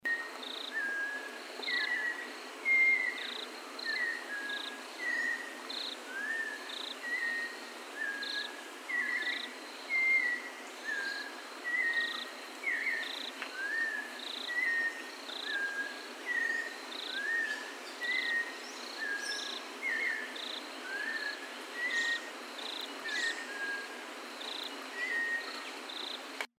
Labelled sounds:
White-necked Thrush (Turdus albicollis)
- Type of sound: song
- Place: Mata Sapucaia, Wanderlândia, Tocantins, Brazil
- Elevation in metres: 260
- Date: 2012-11-12 10:30